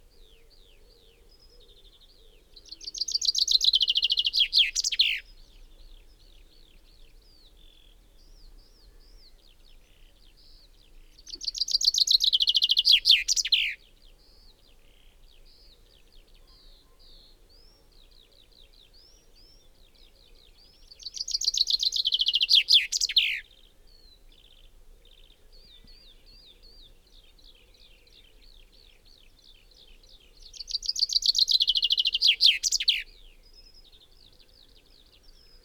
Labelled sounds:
Common Chaffinch (Fringilla coelebs)
- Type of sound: song
- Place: Ryedale District (near Helperthorpe), North Yorkshire, England, United Kingdom
- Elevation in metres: 90
- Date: 2014-05-25 06:58